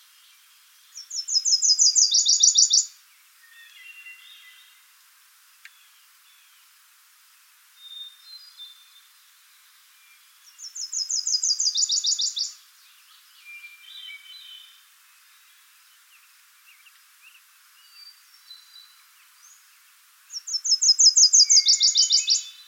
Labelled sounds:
Nashville Warbler (Leiothlypis ruficapilla)
- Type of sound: song
- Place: Rome (appox location), Adams County, Wisconsin, United States
- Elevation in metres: 300
- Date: 2016-06-18 07:30